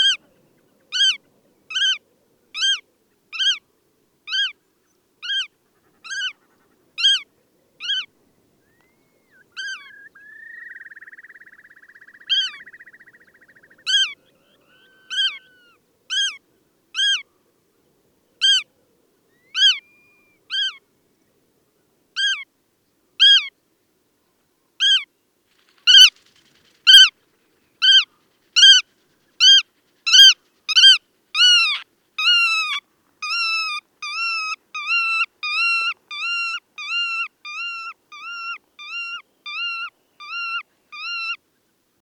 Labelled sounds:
Black-tailed Godwit (Limosa limosa)
- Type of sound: alarm call